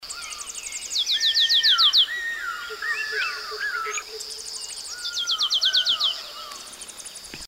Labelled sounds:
Rand's Warbler (Randia pseudozosterops)
- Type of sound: song
- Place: Andasibe, Perinet, Toamasina, Madagascar
- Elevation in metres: 950
- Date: 2013-12-20 10:00